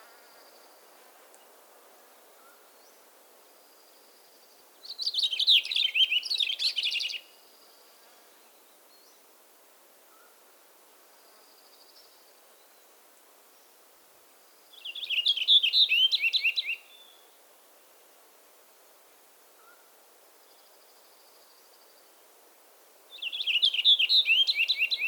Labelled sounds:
Cassin's Finch (Haemorhous cassinii)
- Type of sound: song